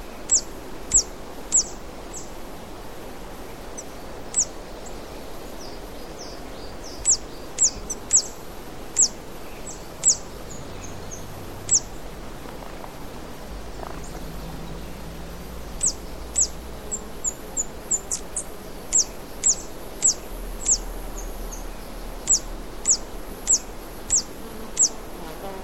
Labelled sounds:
White-bellied Hummingbird (Elliotomyia chionogaster)
- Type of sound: song